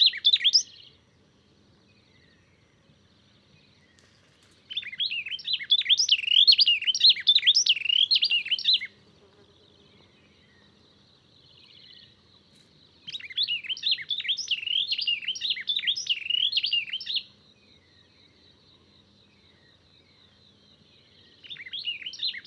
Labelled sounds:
Swamp Grass Babbler (Laticilla cinerascens)
- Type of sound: song